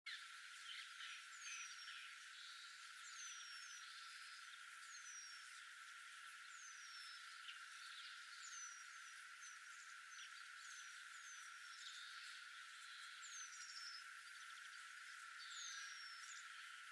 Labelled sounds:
Eurasian Penduline Tit (Remiz pendulinus)
- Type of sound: call
- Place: parque del alamillo, sevilla, andalucía, Spain
- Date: 2015-03-14